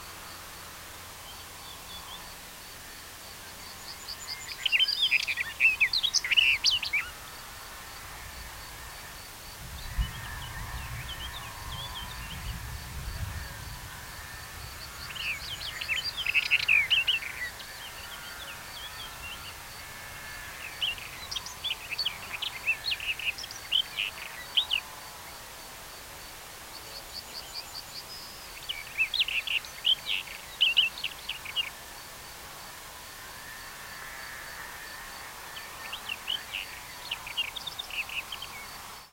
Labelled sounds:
Barred Warbler (Curruca nisoria)
- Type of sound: song